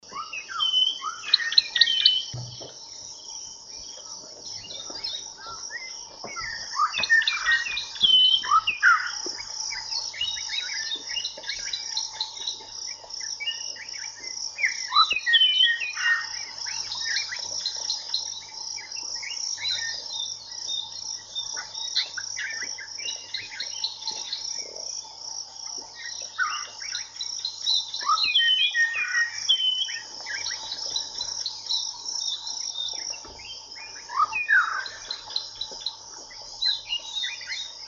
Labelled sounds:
Collared Palm Thrush (Cichladusa arquata)
- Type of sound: song
- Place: South Luangwa National Park Mushilashi, Zambia
- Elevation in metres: 510
- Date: 2003-12-12 06:00